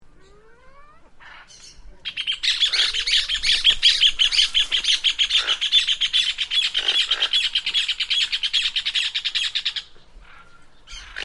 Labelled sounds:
Rufous Hornero (Furnarius rufus)
- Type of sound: song
- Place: Pantanal Wildlife Center, MT, Brazil
- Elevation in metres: 110
- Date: 2011-09-02 06:22
- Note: The raucous chorus. Birds on the ground next to the cabins on lodge grounds. Habitat is tropical deciduous woodland